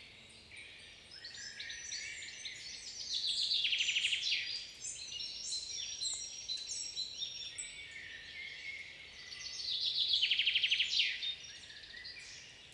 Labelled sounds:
Common Chaffinch (Fringilla coelebs)
- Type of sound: song